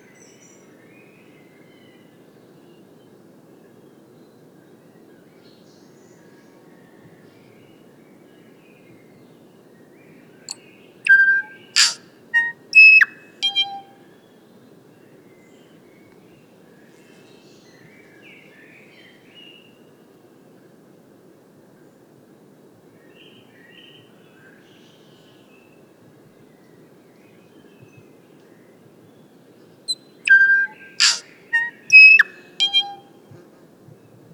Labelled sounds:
Tui (Prosthemadera novaeseelandiae)
- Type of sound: song